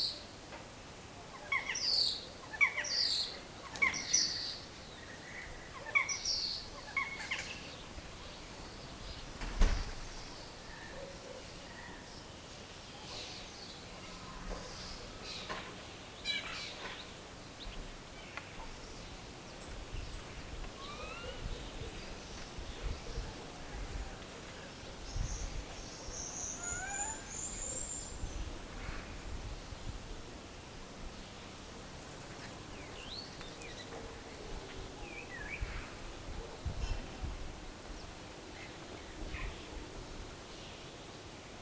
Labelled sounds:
Common Starling (Sturnus vulgaris)